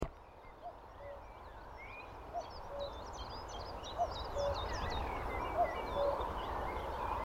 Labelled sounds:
Common Cuckoo (Cuculus canorus)
- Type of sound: song
- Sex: male
- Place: Thursley Common NNR, United Kingdom
- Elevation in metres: 60
- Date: 2020-04-11 06:50